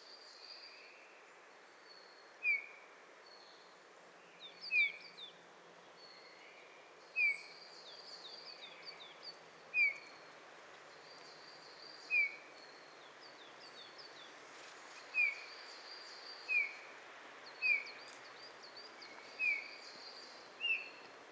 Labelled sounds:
Eurasian Bullfinch (Pyrrhula pyrrhula)